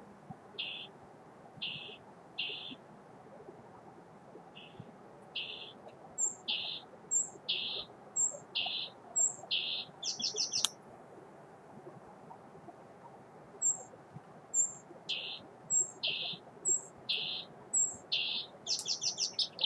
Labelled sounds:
Marsh Warbler (Acrocephalus palustris)
- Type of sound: song